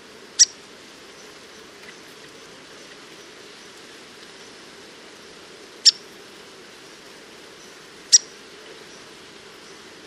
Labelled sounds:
Grey Fantail (Rhipidura albiscapa)
- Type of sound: call